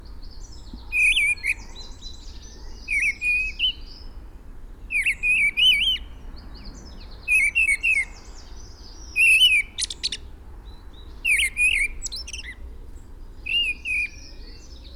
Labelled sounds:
Mistle Thrush (Turdus viscivorus)
- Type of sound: song
- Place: Ryedale District (near West Lutton), North Yorkshire, England, United Kingdom
- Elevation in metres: 100
- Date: 2012-03-08 07:34